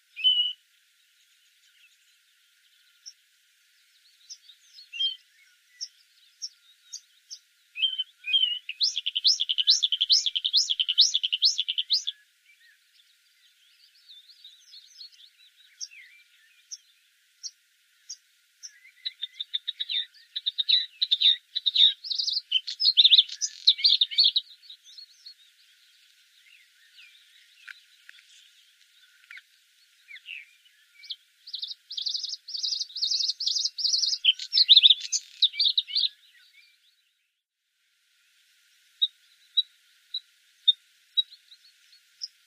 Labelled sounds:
Bluethroat (Luscinia svecica)
- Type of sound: song